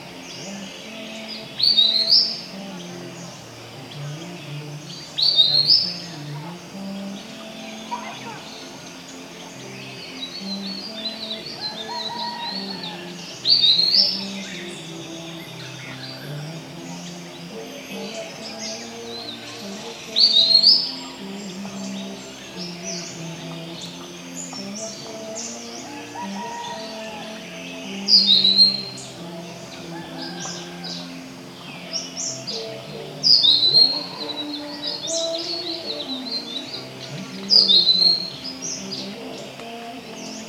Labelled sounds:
Grey-headed Canary-flycatcher (Culicicapa ceylonensis)
- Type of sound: song